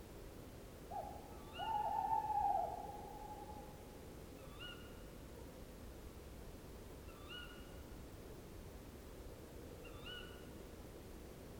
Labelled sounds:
Tawny Owl (Strix aluco)